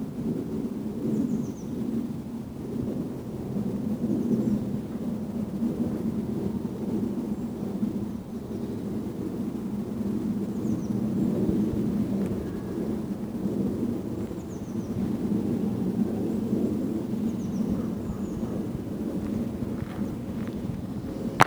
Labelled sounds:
Northern Raven (Corvus corax)
- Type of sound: call